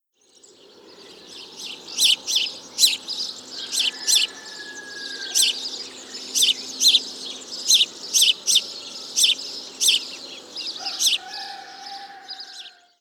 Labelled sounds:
Italian Sparrow (Passer italiae)
- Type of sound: call
- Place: Mambrotta, San Martino Buon Albergo, Verona, Veneto, Italy
- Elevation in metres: 30
- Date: 2012-06-10 05:30